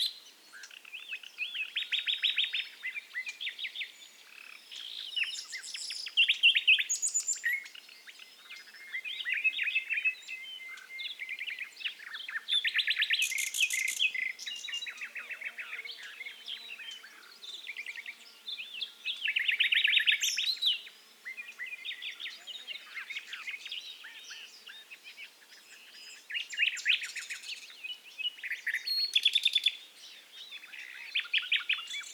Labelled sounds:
Common Nightingale (Luscinia megarhynchos)
- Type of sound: song